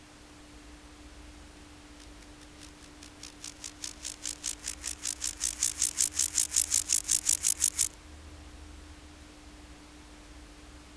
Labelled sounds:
Chorthippus bornhalmi
- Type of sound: calling song
- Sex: male
- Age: adult
- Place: Akamas, Cyprus
- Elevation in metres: 340
- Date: 2001-08-18 20:00
- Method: studio recording
- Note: 28°C